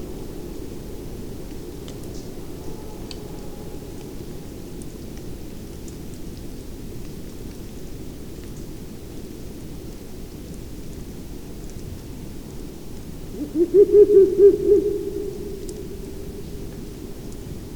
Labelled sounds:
Ural Owl (Strix uralensis)
- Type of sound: alarm call